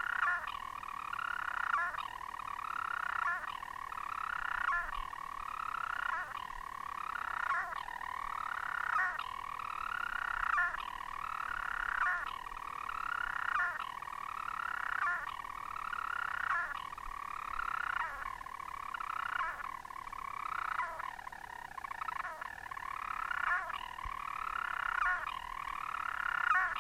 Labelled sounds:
European Storm Petrel (Hydrobates pelagicus)
- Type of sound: song